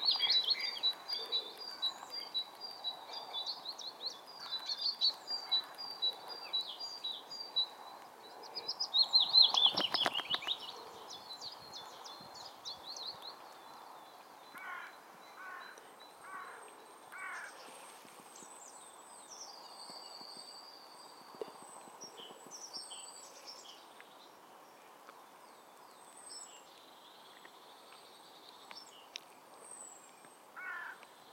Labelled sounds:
Willow Warbler (Phylloscopus trochilus)
- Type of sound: song